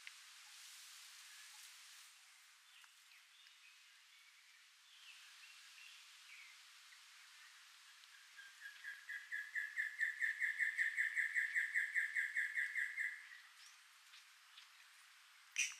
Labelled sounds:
Buff-throated Woodcreeper (Xiphorhynchus guttatus)